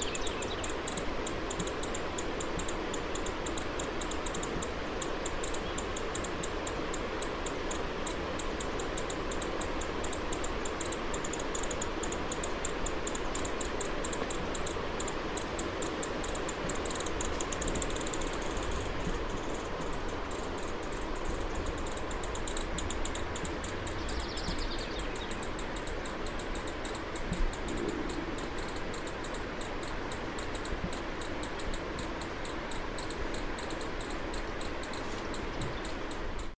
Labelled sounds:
Purple-throated Sunangel (Heliangelus viola)
- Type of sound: call